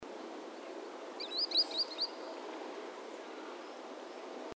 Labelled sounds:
Green Sandpiper (Tringa ochropus)
- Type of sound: call, flight call
- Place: Gebrande Kamp, Milsbeek, Netherlands
- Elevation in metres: 10
- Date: 2021-08-14 10:30